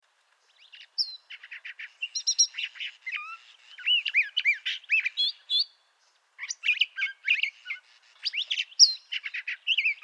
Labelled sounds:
Curve-billed Thrasher (Toxostoma curvirostre)
- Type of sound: song
- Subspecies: celsum
- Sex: male
- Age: adult
- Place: Portal, Arizona, United States
- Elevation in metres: 1400
- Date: 2022-12-29 08:33
- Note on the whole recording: singing from 4 m up on top of a spike on top of the yucca; eventually another bird flew in and perched next to the singing bird, which immediately stopped singing loudly, went down inside the dense part of the yucca where they have nested before, and sang whisper song after 3:55 as it moved around in there, the other bird staying on top; the singing bird emerged and perched on another nearby spike and continued to sing whisper song, eventually going silent; gray, raw morning before rain; another singing in the distance; some construction noise in the background